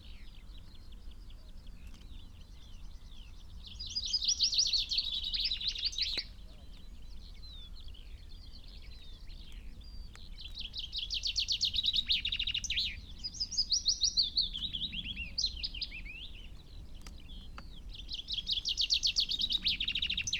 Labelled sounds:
Willow Warbler (Phylloscopus trochilus)
- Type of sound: song